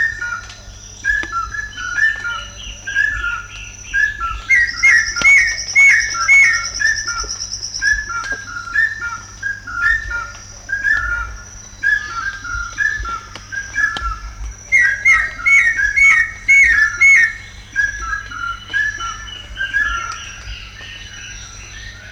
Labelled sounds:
Chestnut-headed Crake (Rufirallus castaneiceps)
- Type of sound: duetting